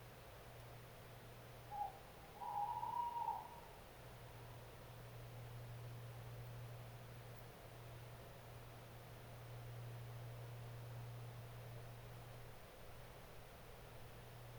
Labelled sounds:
Tawny Owl (Strix aluco)